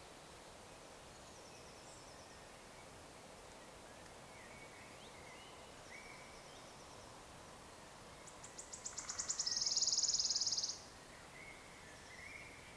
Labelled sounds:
Wood Warbler (Phylloscopus sibilatrix)
- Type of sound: song